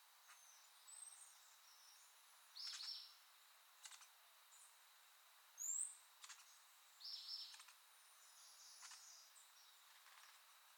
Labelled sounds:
Orange-breasted Fruiteater (Pipreola jucunda)
- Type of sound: call